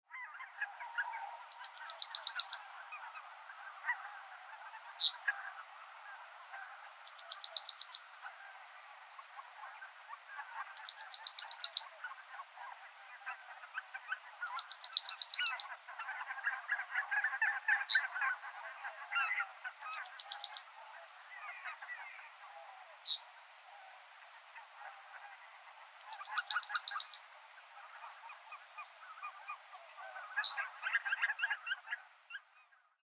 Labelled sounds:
Yellowhammer (Emberiza citrinella)
- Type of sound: song
- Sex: male
- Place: Gmina Szreńsk (near Przychód), Mława County, Masovian Voivodeship, Poland
- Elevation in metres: 110
- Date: 2014-03-07 06:00
- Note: Same bird XC169274. Habitat: wet meadows and willow shrubs